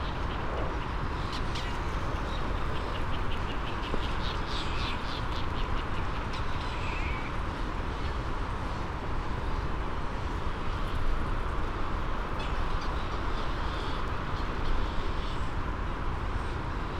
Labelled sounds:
Bonin Petrel (Pterodroma hypoleuca)